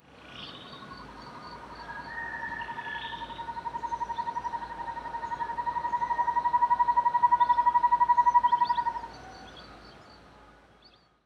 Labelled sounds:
Asian Barred Owlet (Glaucidium cuculoides)
- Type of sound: song
- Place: Nong Yao, Tha Ngon, Vientiane Prefecture, Laos
- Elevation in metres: 180
- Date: 2024-02-03 07:00